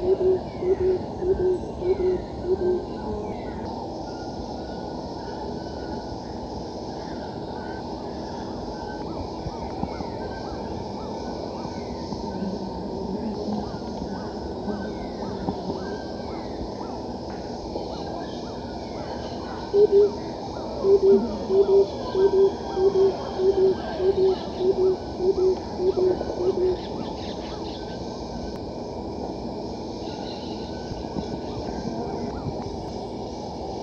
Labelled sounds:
Gilded Barbet (Capito auratus)
- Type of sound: song